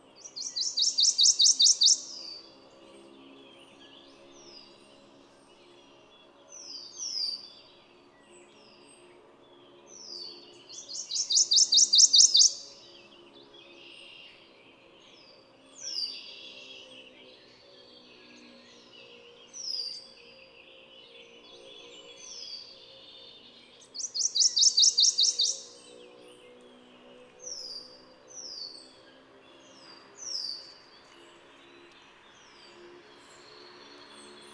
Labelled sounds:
Prothonotary Warbler (Protonotaria citrea)